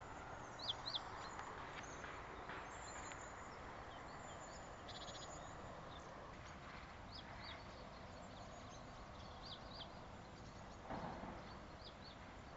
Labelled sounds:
Great Tit (Parus major)
- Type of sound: call
- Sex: male
- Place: Zvenigovsky District, Mari El Republic, Russian Federation
- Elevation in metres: 60
- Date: 2013-08-13 11:00
- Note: Imitation of Chiffchaff. Typical identification cry of taiga population